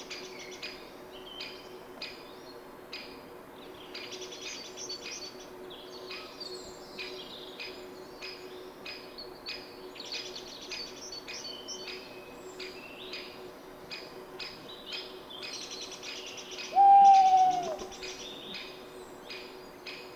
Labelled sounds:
Tawny Owl (Strix aluco)
- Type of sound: call